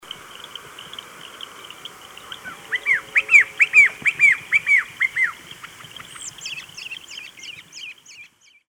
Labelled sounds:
Jameson's Snipe (Gallinago jamesoni)
- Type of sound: song
- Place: Morona-Santiago: Páramo de Matanga, Ecuador
- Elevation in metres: 3300
- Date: 1992-11-14 18:40